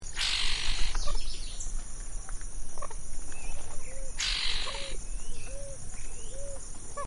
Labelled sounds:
Black-capped Donacobius (Donacobius atricapilla)
- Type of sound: call
- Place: Reserva Ecológica de Guapi Açu (REGUA), RJ, Brazil
- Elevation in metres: 30
- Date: 2011-12-08 11:31
- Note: Two short churr calls. Recorded from the footpaths that encircle the large wetlands on the main reserve grounds